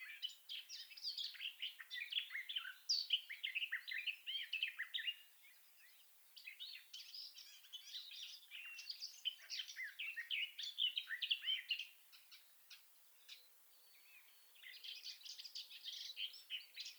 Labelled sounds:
Garden Warbler (Sylvia borin)
- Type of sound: song